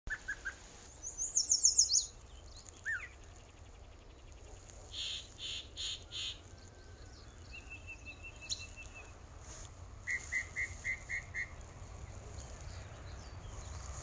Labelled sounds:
Yellow-breasted Chat (Icteria virens)
- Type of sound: song
- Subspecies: auricollis
- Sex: male
- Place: Island Rd, Oliver, British Columbia, Canada
- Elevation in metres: 300
- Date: 2016-06-07 05:00
- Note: Territorial male singing, roadside linear habitat of 3-5 m high shrubs, multiple adjacent territories in same habitat